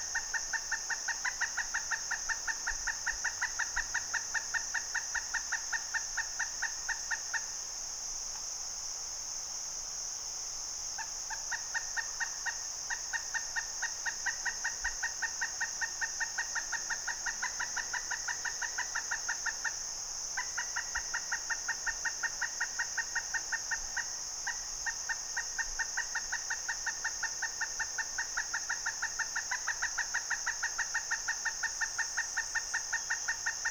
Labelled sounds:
Pileated Woodpecker (Dryocopus pileatus)
- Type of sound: call